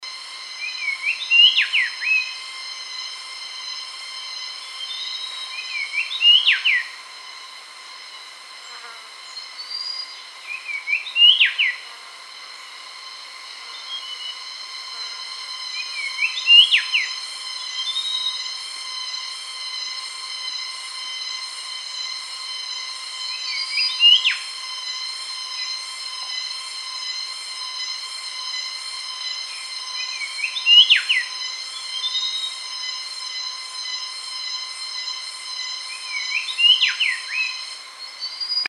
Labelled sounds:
Sulphur-vented Whistler (Pachycephala sulfuriventer)
- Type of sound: song
- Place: Wolo, Kolaka Regency, South East Sulawesi, Indonesia
- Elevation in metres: 1950
- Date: 2018-09-19 10:07